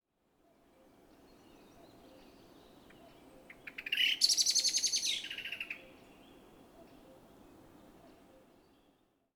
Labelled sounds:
Common Blackbird (Turdus merula)
- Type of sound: call
- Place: Gmina Wyry (near Tychy), Powiat mikołowski, śląskie, Poland
- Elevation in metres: 260
- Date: 2021-05-14 19:45